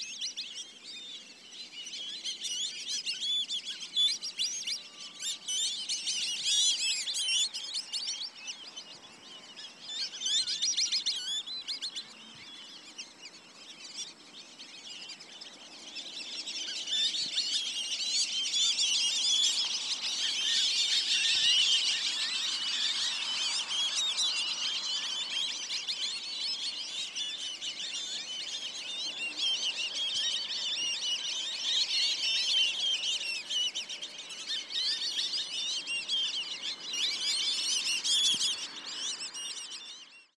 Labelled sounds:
Black-bellied Whistling Duck (Dendrocygna autumnalis)